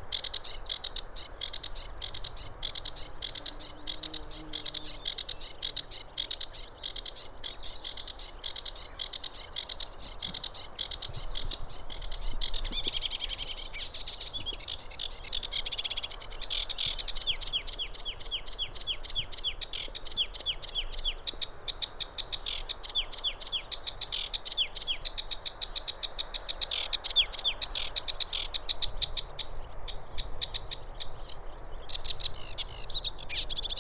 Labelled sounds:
Sedge Warbler (Acrocephalus schoenobaenus)